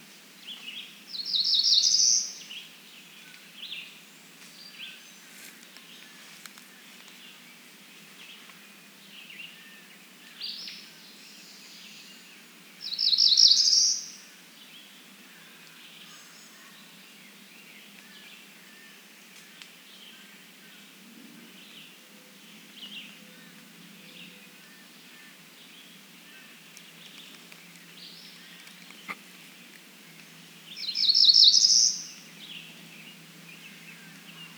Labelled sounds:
Cerulean Warbler (Setophaga cerulea)
- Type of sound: song